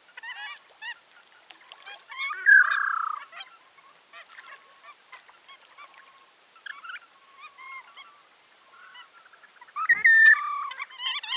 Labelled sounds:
Hooded Grebe (Podiceps gallardoi)